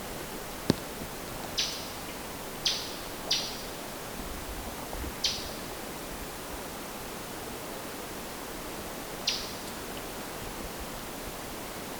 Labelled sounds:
Evergreen Forest Warbler (Bradypterus lopezi)
- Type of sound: call
- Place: Nyamigado camp (and day trips from here), Mafwemiro forest, Mpwapwa, Dodoma Region, Tanzania
- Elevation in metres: 2001
- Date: 2019-06-14 13:59